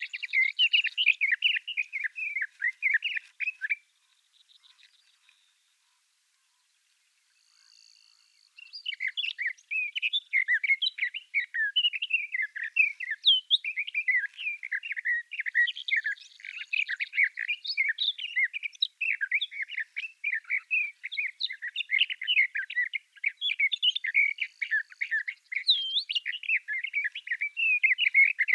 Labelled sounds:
Sage Thrasher (Oreoscoptes montanus)
- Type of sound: song